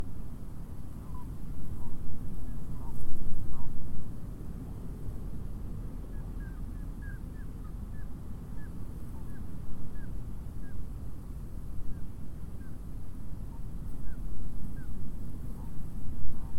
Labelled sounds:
Common Scoter (Melanitta nigra)
- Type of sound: call, flight call, nocturnal flight call
- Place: Filey, North Yorkshire, England, United Kingdom
- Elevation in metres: 40
- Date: 2021-03-18 03:18
- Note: Preceded by calls of Common Toad